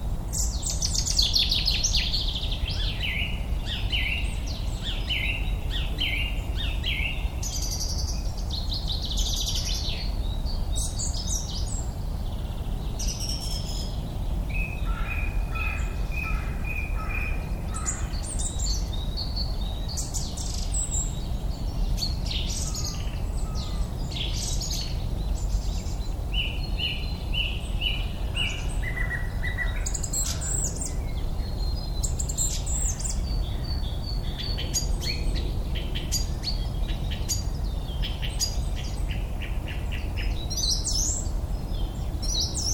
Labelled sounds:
Song Thrush (Turdus philomelos)
- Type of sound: song